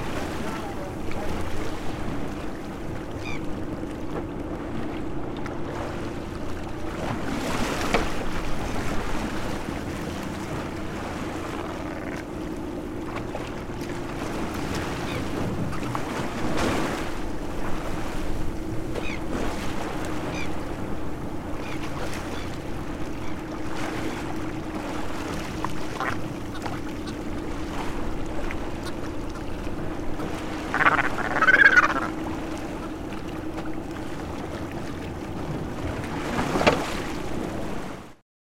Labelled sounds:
Antipodean Albatross (Diomedea antipodensis)
- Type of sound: call